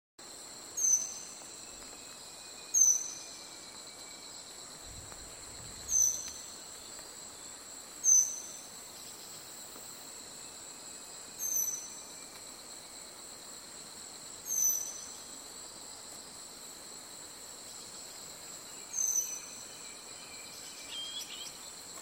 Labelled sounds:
White-crowned Forktail (Enicurus leschenaulti)
- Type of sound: call
- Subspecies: leschenaulti
- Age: adult
- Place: Sungai Congkak, Selangor, Malaysia
- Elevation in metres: 150
- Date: 2022-08-05 09:00